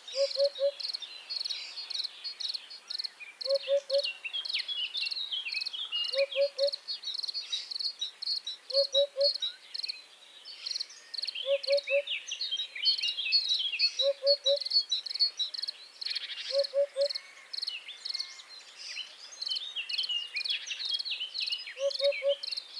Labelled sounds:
Eurasian Hoopoe (Upupa epops)